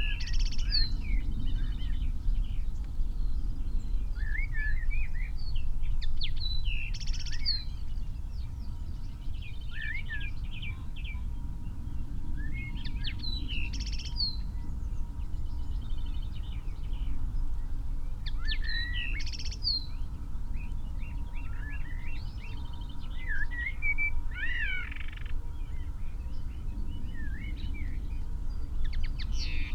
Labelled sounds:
Song Thrush (Turdus philomelos)
- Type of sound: song